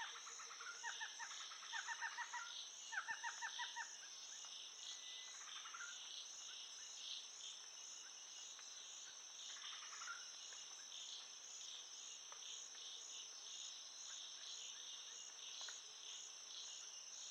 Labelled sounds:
Western Nicator (Nicator chloris)
- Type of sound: call